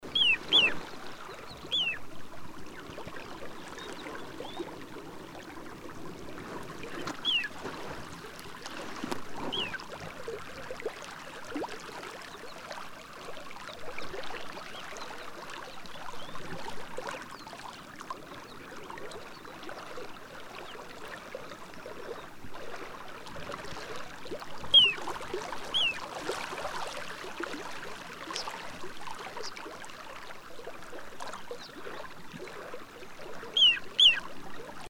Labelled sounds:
Little Ringed Plover (Charadrius dubius)
- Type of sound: call
- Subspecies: curonicus
- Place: Bayankhongorijn Khukh Nuur, Mongolia
- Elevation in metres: 3100
- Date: 2013-06-01 07:47